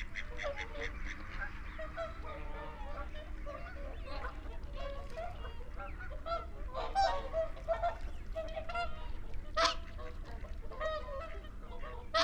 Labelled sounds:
Whooper Swan (Cygnus cygnus)